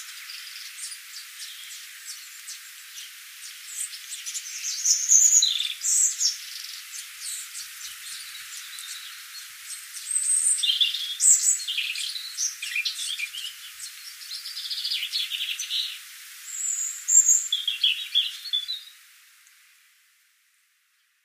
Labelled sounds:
Common Chaffinch (Fringilla coelebs)
- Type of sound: subsong
- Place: Ashton Keynes, Wiltshire, England, United Kingdom
- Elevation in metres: 80
- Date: 2015-03-22 14:00